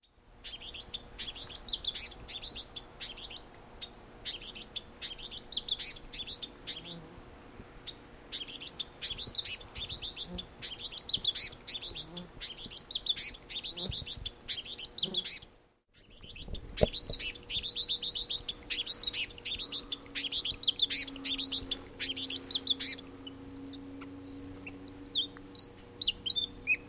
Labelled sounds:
Timberline Wren (Thryorchilus browni)
- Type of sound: alarm call, call, song
- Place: Providencia Road, Costa Rica
- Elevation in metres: 2500
- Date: 2015-07-31 14:00
- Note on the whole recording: Male heard singing and then, on use of tape, responded very strongly - giving bursts of song and agitated calls, latter with exaggerated wingflicking. Came right out, several times running across ground and hopping around recorder to try and find source of sound